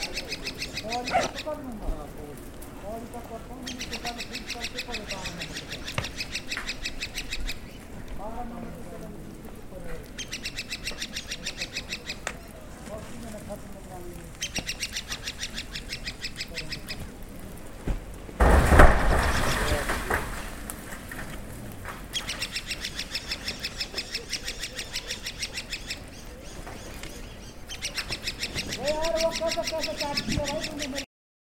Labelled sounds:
Brown-fronted Woodpecker (Dendrocoptes auriceps)
- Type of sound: call